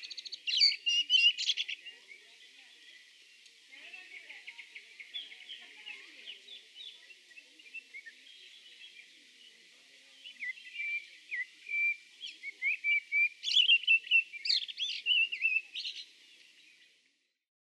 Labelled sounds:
Indian Blackbird (Turdus simillimus)
- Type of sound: song